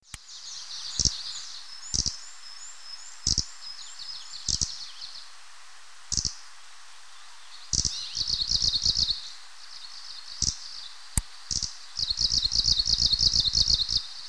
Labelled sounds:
Kamchatka Leaf Warbler (Phylloscopus examinandus)
- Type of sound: call, song
- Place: Petropavlovsk-Kamchatskiy, gorod Petropavlovsk-Kamchatskiy, Kamchatskiy kray, Russian Federation
- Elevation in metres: 10
- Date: 2009-06-12 09:00